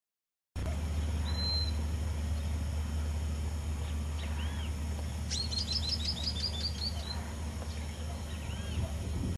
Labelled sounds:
Southern Beardless Tyrannulet (Camptostoma obsoletum)
- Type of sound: call, song
- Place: Minas, Uruguay
- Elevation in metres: 00
- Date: 2006-09-08 7:40